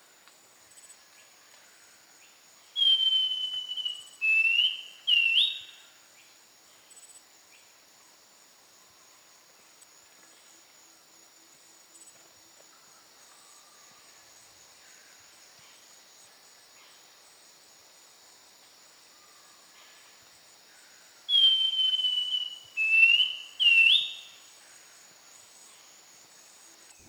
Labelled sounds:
Brown-winged Schiffornis (Schiffornis turdina)
- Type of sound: song